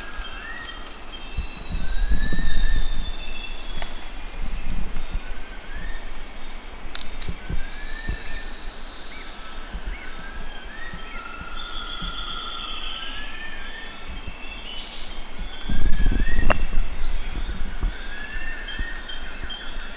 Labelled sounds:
Rufous-tailed Flatbill (Ramphotrigon ruficauda)
- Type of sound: song